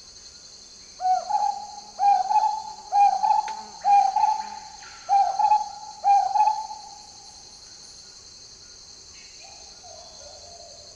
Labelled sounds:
Marbled Wood Quail (Odontophorus gujanensis)
- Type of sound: song